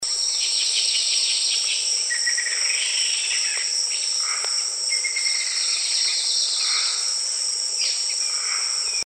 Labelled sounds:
Tooth-billed Wren (Odontorchilus cinereus)
- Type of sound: song
- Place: Trairão, Para, Brazil
- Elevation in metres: 80
- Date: 2012-12-12 08:30